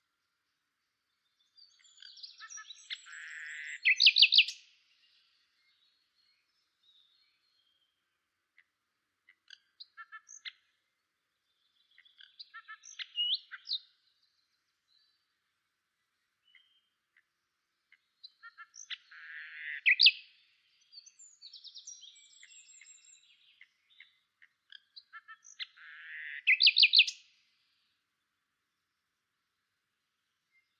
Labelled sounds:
Common Nightingale (Luscinia megarhynchos)
- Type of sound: song